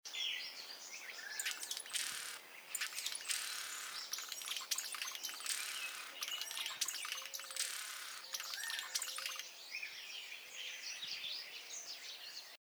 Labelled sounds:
Blue-throated Mountaingem (Lampornis clemenciae)
- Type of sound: song
- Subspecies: bessophilus
- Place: Portal, Arizona, United States
- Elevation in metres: 1400
- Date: 2011-05-18 06:49